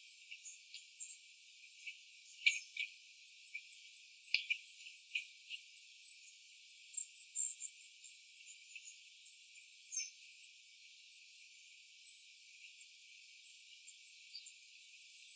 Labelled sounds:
Goldcrest (Regulus regulus)
- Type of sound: call